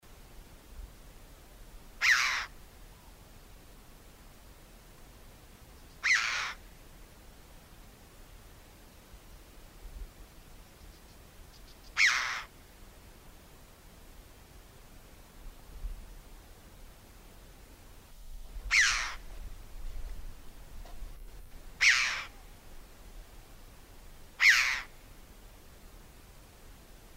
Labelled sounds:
Red-billed Chough (Pyrrhocorax pyrrhocorax)
- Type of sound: call
- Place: Sagres, Vila do Bispo, Faro, Portugal
- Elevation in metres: 50
- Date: 2015-10-03 07:30